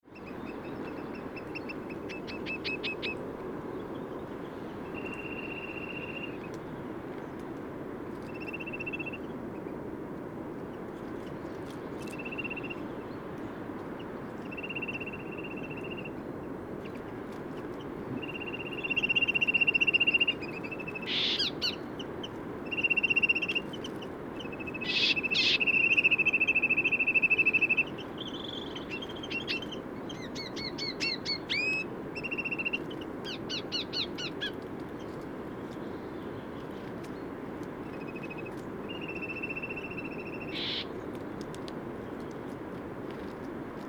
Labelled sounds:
Corsican Nuthatch (Sitta whiteheadi)
- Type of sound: call, song
- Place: Georges de la Restonica, Corsica, France
- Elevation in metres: 850
- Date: 2018-04-07 09:48